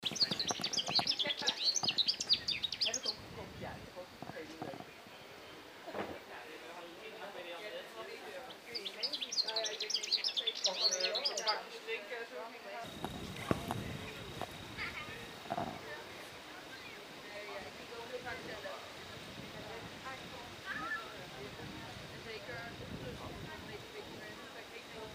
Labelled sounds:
Yellow-crowned Canary (Serinus flavivertex)
- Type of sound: song
- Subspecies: sassi
- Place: Nkuringo, Bwindi Impenetrable Forest, Kigezi District, Uganda
- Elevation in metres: 2000
- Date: 2010-06-28 9:03
- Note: adult male, bird seen; location approximate; East-african populations of this species usually considered a separate species: Yellow-crowned Canary (Serinus flavivertex)